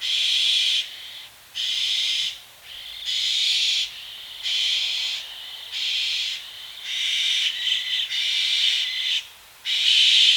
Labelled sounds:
Australian Masked Owl (Tyto novaehollandiae)